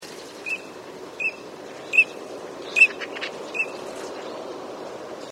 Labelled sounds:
Eurasian Teal (Anas crecca)
- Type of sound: call
- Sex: male
- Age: adult
- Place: Estany d'Ivars-Vilasana, El Pla d'Urgell, Catalunya, Spain
- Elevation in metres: 240
- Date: 2021-11-26 17:00